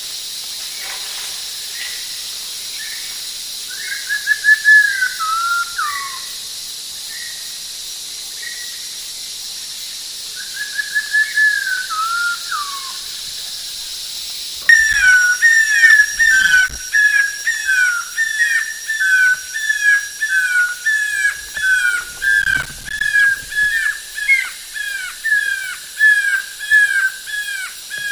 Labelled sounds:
Black-throated Wren-Babbler (Turdinus atrigularis)